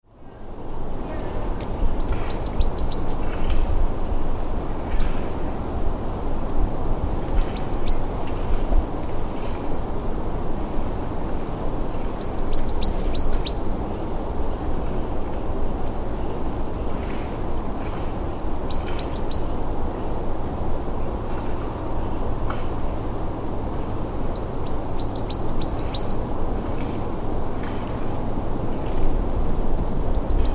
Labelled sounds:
Coal Tit (Periparus ater)
- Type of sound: alarm call, song
- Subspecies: vieirae
- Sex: male
- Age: adult
- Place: A Selva Negra, Santiago de Compostela, A Coruña, Galicia, Spain
- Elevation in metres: 340
- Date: 2021-01-16 12:30
- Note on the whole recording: A male sings and when approaching a man with a dog changes the song